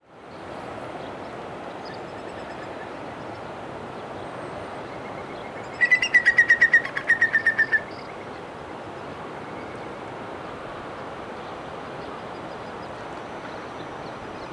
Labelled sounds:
Eurasian Whimbrel (Numenius phaeopus)
- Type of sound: call, flight call
- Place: Salinas da Ribeira do Almargem, Tavira, Faro, Portugal
- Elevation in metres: 0
- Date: 2022-07-31 07:44